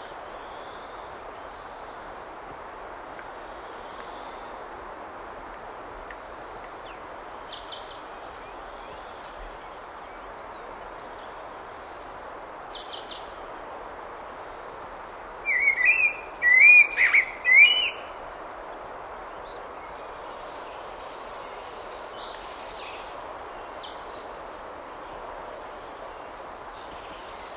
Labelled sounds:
Common Blackbird (Turdus merula)
- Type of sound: song